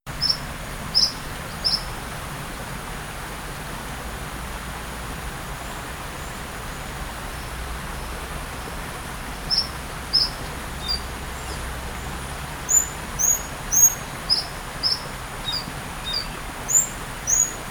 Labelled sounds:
Scaly-breasted Hummingbird (Phaeochroa cuvierii)
- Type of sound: song
- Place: Camino de Peñas Blancas, Torti, Panama
- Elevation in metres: 200
- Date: 2017-12-20 10:13
- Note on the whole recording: Singing from a branch about 4 m above me, in a tree by the side of a creek. His song has four parts. I made no cuts in this recording, but did noise-reduce it to minimize creek noise and normalize it to -3 dB. A different bird from the one in XC397240 and XC397241, and sings the parts in different proportions as the other bird does